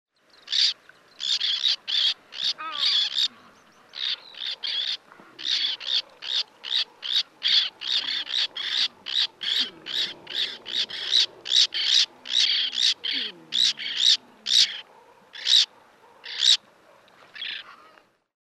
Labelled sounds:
White-winged Tern (Chlidonias leucopterus)
- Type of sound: call
- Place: Bishangari area, Lake Langano, Ethiopia
- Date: 2015-12-08 13:00